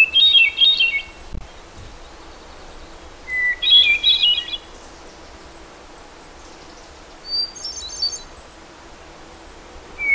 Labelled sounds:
Hermit Thrush (Catharus guttatus)
- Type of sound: song